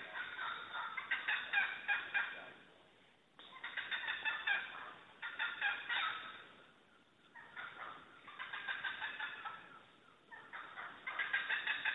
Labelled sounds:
Red-throated Caracara (Ibycter americanus)
- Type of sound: song